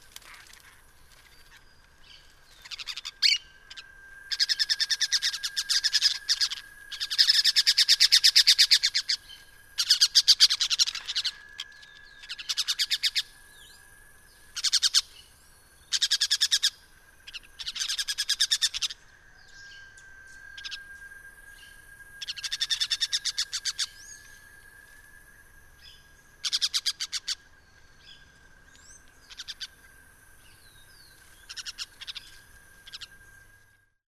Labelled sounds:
Orange-chinned Parakeet (Brotogeris jugularis)
- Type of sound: call